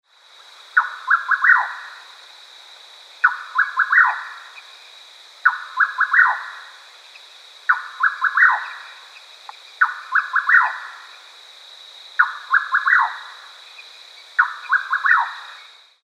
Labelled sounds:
Rufous Nightjar (Antrostomus rufus)
- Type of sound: song
- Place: Acambuco, Tartagal, Salta, Argentina
- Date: 2005-09-30